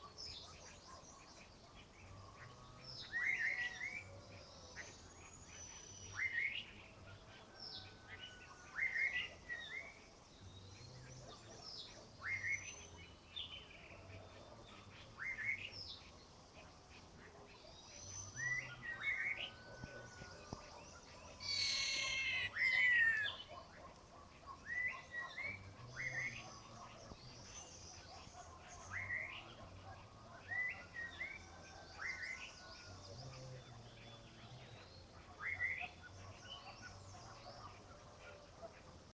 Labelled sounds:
Grey-sided Laughingthrush (Pterorhinus caerulatus)